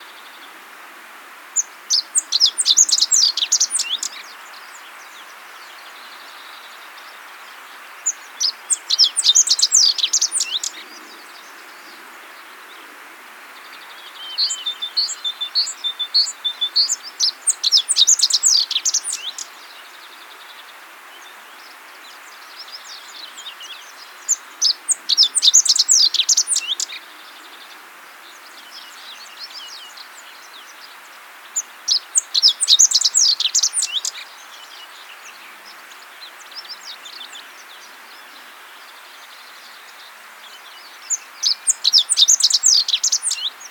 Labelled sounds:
Rock Bunting (Emberiza cia)
- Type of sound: song
- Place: Apnia, Samtskhe-Javakheti, Georgia
- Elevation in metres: 1400
- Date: 2023-05-18 08:00